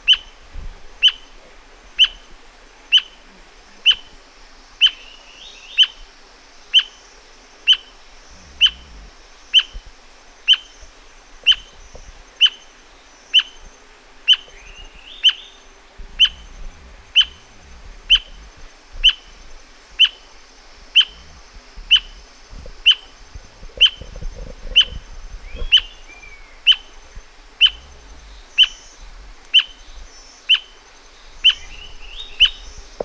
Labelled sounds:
Brasilia Tapaculo (Scytalopus novacapitalis)
- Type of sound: song